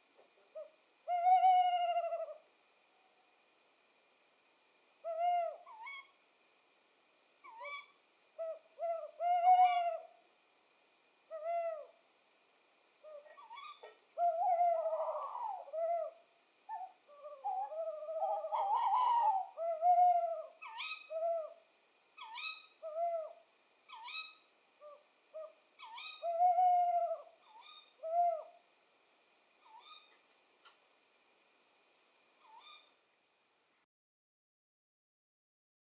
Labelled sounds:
Tawny Owl (Strix aluco)